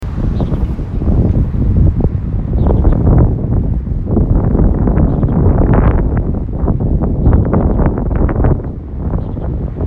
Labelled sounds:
Antillean Nighthawk (Chordeiles gundlachii)
- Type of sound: song
- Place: Florida Keys/Marathon International Airport (near Marathon), Monroe County, Florida, United States
- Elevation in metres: 0
- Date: 2019-05-29 20:19